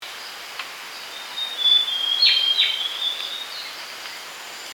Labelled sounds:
Amazonian Grosbeak (Cyanoloxia rothschildii)
- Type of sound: song
- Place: Cristalino Lodge-Serra Viewpoint, Alta Floresta, Mato Grosso, Brazil
- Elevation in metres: 320
- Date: 2018-10-07 10:00
- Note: Probably at least 100ft away in bamboo stand near border of igapo and terra firme forest